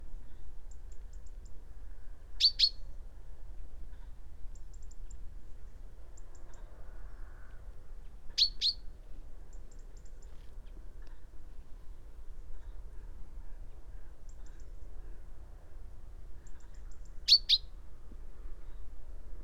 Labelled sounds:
Common Chaffinch (Fringilla coelebs)
- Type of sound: call
- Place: Ryedale District (near Helperthorpe), North Yorkshire, England, United Kingdom
- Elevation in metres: 90
- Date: 2016-12-16 08:12